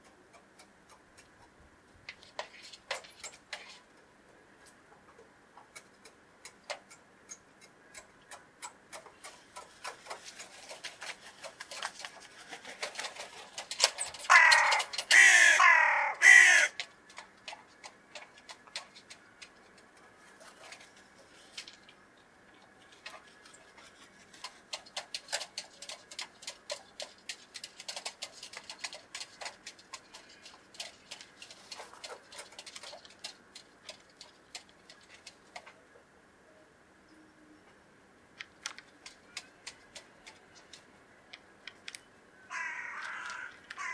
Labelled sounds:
Hooded Crow (Corvus cornix)